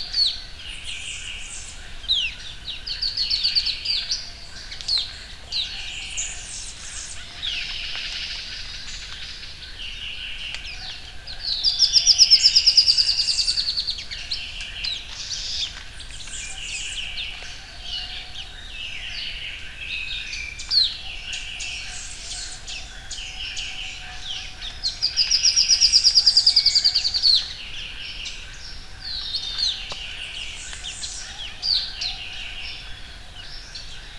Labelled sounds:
Dot-winged Antwren (Microrhopias quixensis)